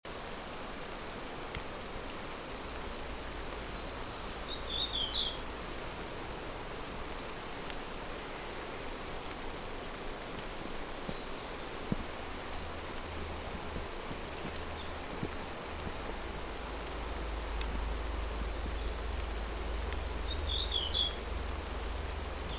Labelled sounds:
Firethroat (Calliope pectardens)
- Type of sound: song
- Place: Wuyipeng Research Station, Wolong, Sichuan, China
- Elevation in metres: 2800
- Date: 2016-05-22 10:00
- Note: In heavy rain, different individual to that in XC324560